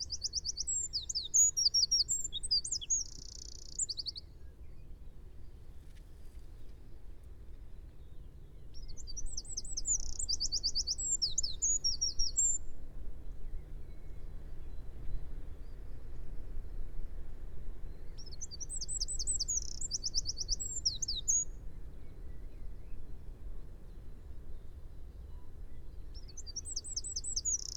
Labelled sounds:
Eurasian Wren (Troglodytes troglodytes)
- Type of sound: song